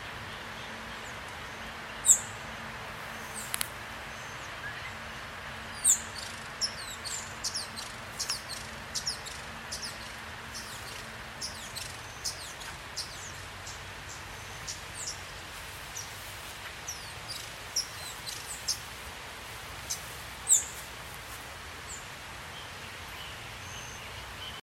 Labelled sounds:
Red-tailed Comet (Sappho sparganurus)
- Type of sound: call